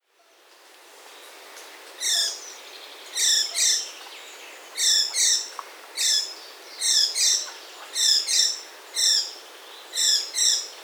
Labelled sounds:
Icterine Warbler (Hippolais icterina)
- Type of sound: song
- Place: Gmina Milicz, milicki, Województwo dolnośląskie, Poland
- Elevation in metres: 90
- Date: 2019-06-15 16:50
- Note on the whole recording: Fish pond complex with old trees, high pass filter 350 Hz 48 dB, ZOOM H1n